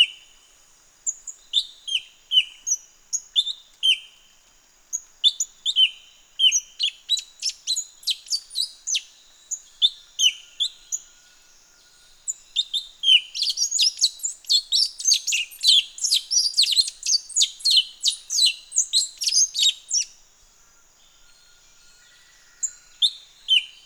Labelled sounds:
Orange-throated Tanager (Wetmorethraupis sterrhopteron)